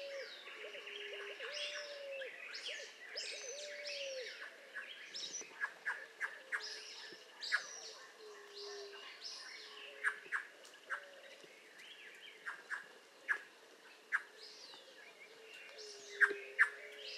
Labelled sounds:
Red-billed Pigeon (Patagioenas flavirostris)
- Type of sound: song